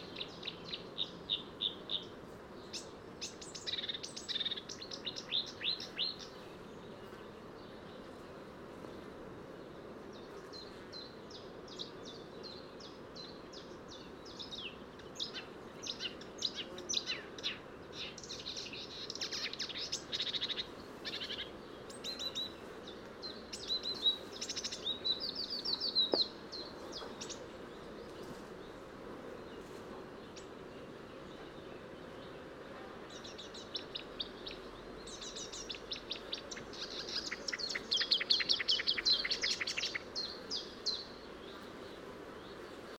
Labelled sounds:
Marsh Warbler (Acrocephalus palustris)
- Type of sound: song